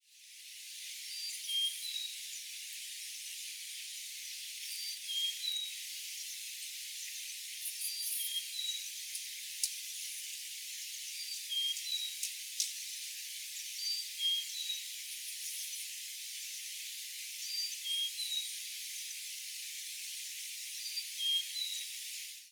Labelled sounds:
Slaty-backed Nightingale-Thrush (Catharus fuscater)
- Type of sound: song
- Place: R. N. Rio Blanco, Caldas, Colombia
- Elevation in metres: 2200
- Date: 2018-09-18 17:40
- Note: Bird not seen, only recorded. Sings close to the small damn by the entrance